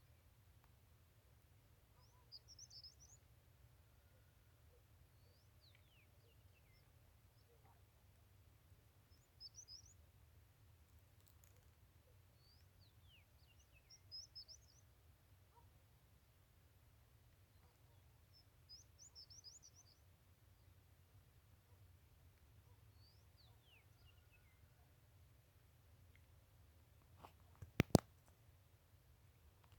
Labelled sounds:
Horned Lark (Eremophila alpestris)